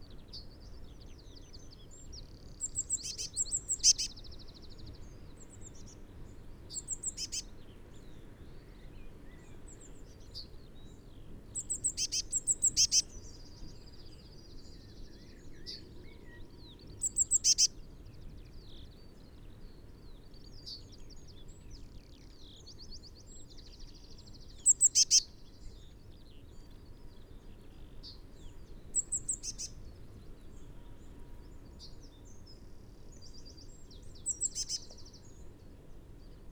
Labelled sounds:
Eurasian Blue Tit (Cyanistes caeruleus)
- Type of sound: call
- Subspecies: obscurus
- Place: Ryedale District (near West Lutton), North Yorkshire, England, United Kingdom
- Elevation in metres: 120
- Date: 2023-05-04 07:05